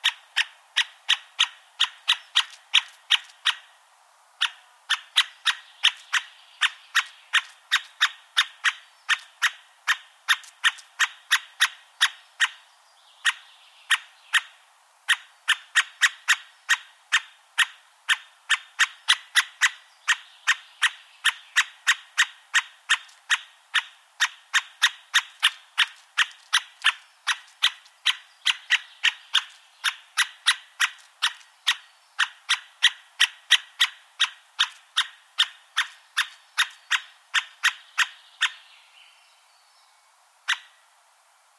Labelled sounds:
Eurasian Three-toed Woodpecker (Picoides tridactylus)
- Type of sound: alarm call